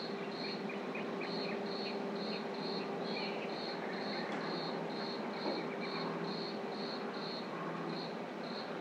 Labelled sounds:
Water Rail (Rallus aquaticus)
- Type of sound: nocturnal flight call
- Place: Dosolo (near Villastrada), Provincia di Mantova, Lombardia, Italy
- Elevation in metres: 20
- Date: 2020-05-08 01:00
- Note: seconds 2-3.5. 4 calls